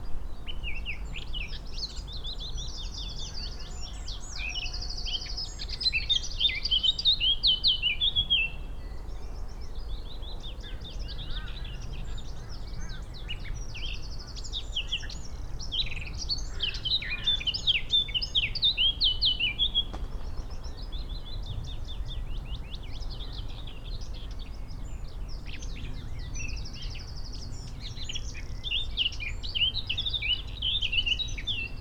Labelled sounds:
Eurasian Blackcap (Sylvia atricapilla)
- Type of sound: song